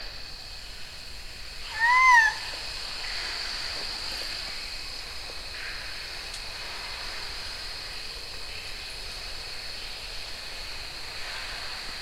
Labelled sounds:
Black-banded Owl (Strix huhula)
- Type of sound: call
- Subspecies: unknown
- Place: San Isidro lodge, Napo, Ecuador
- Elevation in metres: 1800
- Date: 2006-02-21 20:00
- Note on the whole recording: ID certainty 100%. (Archiv. tape 194 side B track 3 seq. A)